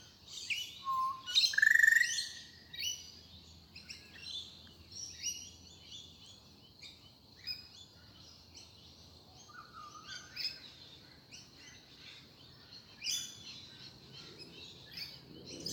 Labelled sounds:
Pied Butcherbird (Cracticus nigrogularis)
- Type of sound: song
- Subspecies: nigrogularis
- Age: adult
- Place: Aspley, Brisbane City, Queensland, Australia
- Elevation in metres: 30
- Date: 2020-01-02 05:52